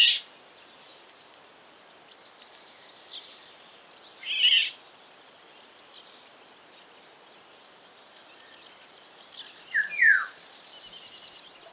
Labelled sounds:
Eurasian Golden Oriole (Oriolus oriolus)